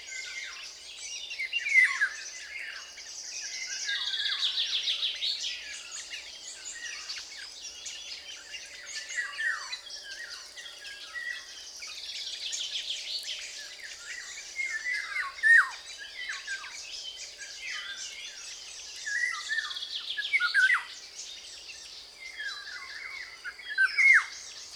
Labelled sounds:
Eurasian Golden Oriole (Oriolus oriolus)